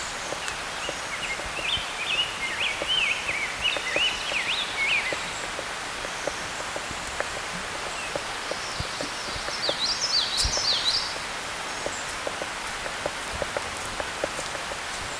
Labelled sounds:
Rose-breasted Grosbeak (Pheucticus ludovicianus)
- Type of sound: song
- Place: New Jersey Audubon's Scherman Hoffman Wildlife Sanctuary (near Bernardsville), Somerset County, New Jersey, United States
- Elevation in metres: 130
- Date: 2020-05-01 08:30